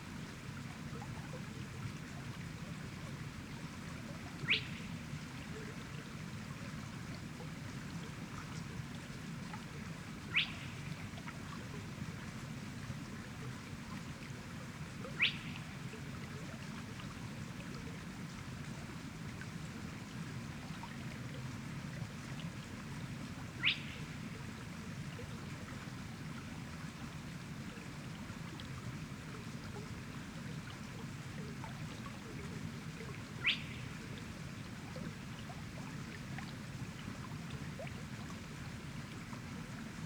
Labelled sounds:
Spotted Crake (Porzana porzana)
- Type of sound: song